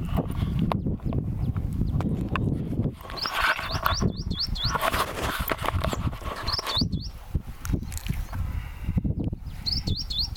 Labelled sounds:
Dusky Sunbird (Cinnyris fuscus)
- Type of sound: call